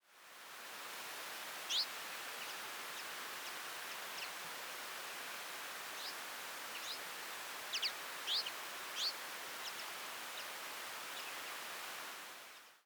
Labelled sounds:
Twite (Linaria flavirostris)
- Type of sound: flight call
- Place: Sääre, Saaremaa Parish, Saare County, Estonia
- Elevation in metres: 0
- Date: 2022-10-27 09:00